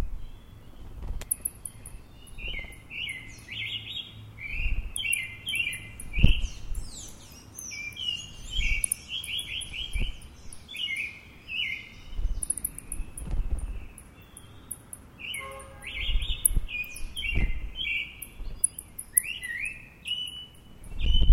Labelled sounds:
Black-billed Thrush (Turdus ignobilis)
- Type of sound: dawn song